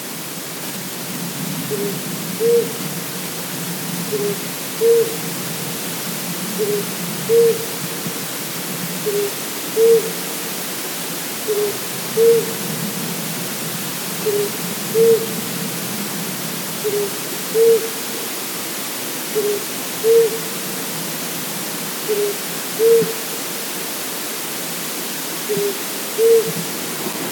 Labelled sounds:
Flammulated Owl (Psiloscops flammeolus)
- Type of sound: call
- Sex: male
- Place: Cedar Spring, San Gabriel Mountains, Los Angeles County, California, United States
- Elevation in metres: 2100
- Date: 2019-06-25 23:00
- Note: Recorded in open forest at a range of roughly 30 meters in an area with white fir, Jeffrey pine, sugar pine, and incense cedar. Spontaneous vocalizations. Equipment: Sony PCM-M10, a Sennheiser ME62, and a Telinga 22 inch parabola hand-held. Edits: trimmed and normalized to -3 dB